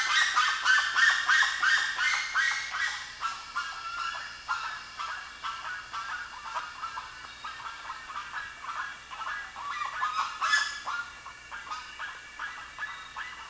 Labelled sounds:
Cauca Guan (Penelope perspicax)
- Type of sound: alarm call